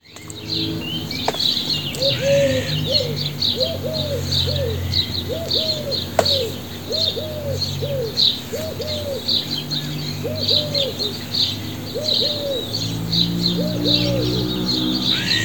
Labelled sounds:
Eurasian Collared Dove (Streptopelia decaocto)
- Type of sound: song
- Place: Soto del Real - Reserva de la biosfera Cuencas altas de los ríos Manzanares, Lozoya y Guadarrama, Spain
- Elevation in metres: 900
- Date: 2020-07-25 8:27
- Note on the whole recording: Grabado en urbanización